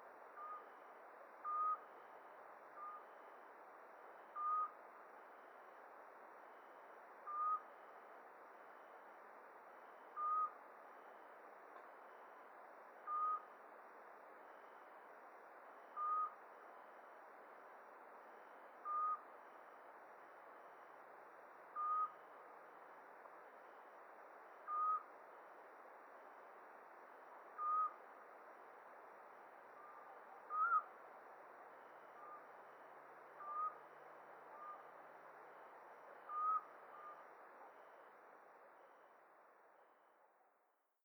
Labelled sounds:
Eurasian Scops Owl (Otus scops)
- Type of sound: song